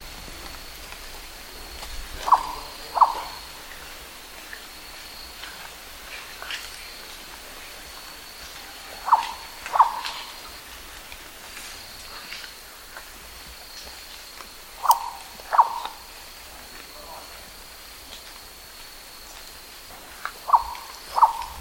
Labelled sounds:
Cinnabar Boobook (Ninox ios)
- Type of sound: song
- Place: Lore Lindu National Park, Sulawesi, Indonesia
- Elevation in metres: 1900
- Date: 2014-09-09 05:00